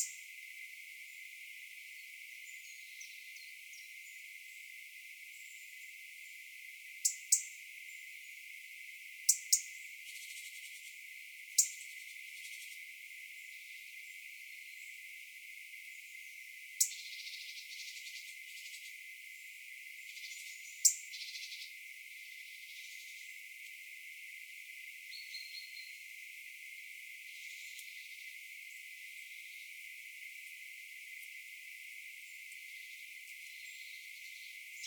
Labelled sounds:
European Robin (Erithacus rubecula)
- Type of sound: alarm call